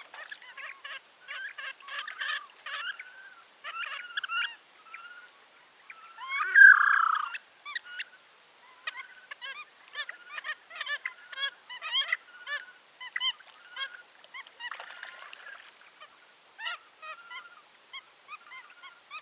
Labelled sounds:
Hooded Grebe (Podiceps gallardoi)